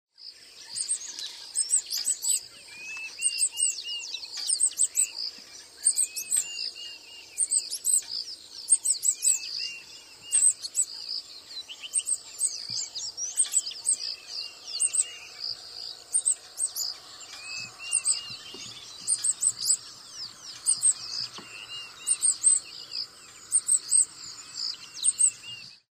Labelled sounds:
Diederik Cuckoo (Chrysococcyx caprius)
- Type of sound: song
- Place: Letaba area, Kruger National Park, Limpopo, South Africa
- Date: 2013-02-10 16:00